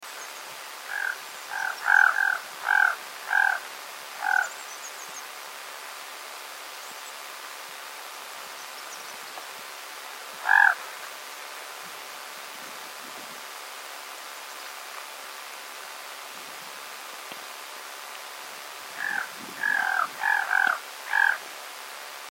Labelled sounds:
White-necked Raven (Corvus albicollis)
- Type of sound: call
- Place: Eierkop, South Africa
- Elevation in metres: 800
- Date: 2010-05-31 11:10